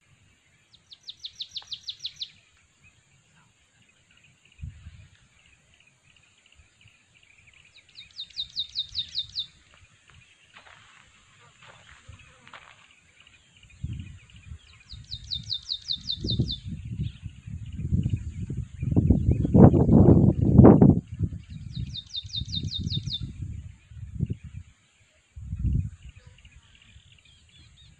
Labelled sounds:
Somali Bunting (Emberiza poliopleura)
- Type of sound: song
- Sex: male
- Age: adult
- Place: Mererani, Kudu hills, Arusha Region, Tanzania
- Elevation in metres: 950
- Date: 2022-02-07 12:28
- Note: bird vocalising naturally after playback,a sunbird heard in tge start of the recording